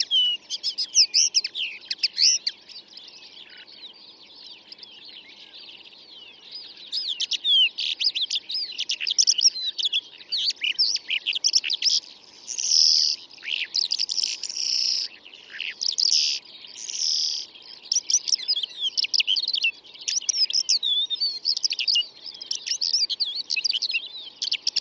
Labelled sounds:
Calandra Lark (Melanocorypha calandra)